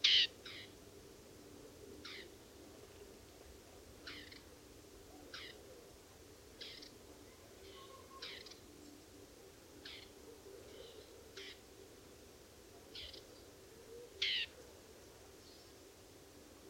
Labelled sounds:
Dartford Warbler (Curruca undata)
- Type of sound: call